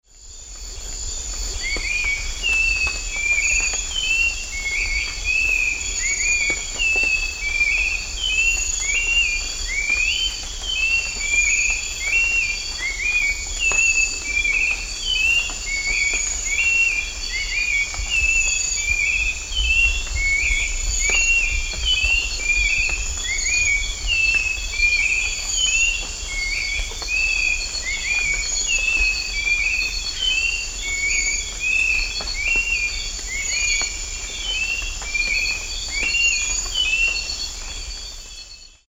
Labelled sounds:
Dagua Thrush (Turdus daguae)
- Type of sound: song
- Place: Esmeraldas: Colón, Río Ónzole, Ecuador
- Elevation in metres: 60